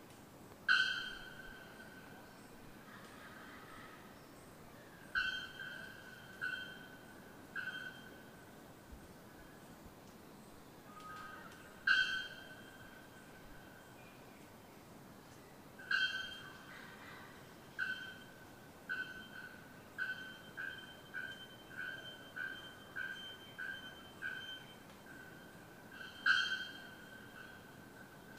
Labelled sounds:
Bare-throated Bellbird (Procnias nudicollis)
- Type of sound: song